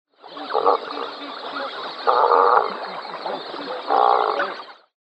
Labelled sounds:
Australian Pelican (Pelecanus conspicillatus)
- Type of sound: call
- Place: Kakadu National Park (near Kakadu), Northern Territory, Australia
- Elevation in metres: 80
- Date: 2012-09-03 16:00